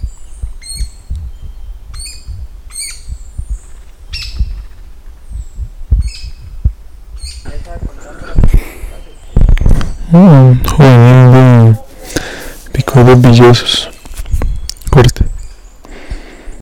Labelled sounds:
Hairy Woodpecker (Leuconotopicus villosus)
- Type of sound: song